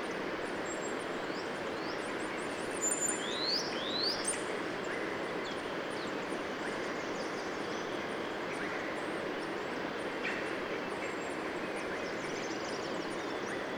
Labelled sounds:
Slate-colored Seedeater (Sporophila schistacea)
- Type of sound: song